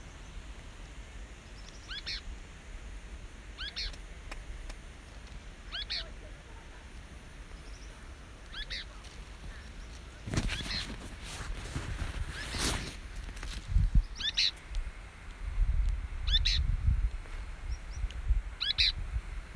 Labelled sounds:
Pale-breasted Spinetail (Synallaxis albescens)
- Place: Yolombó, Antioquia, Colombia
- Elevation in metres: 1000
- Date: 2021-05-17 11:00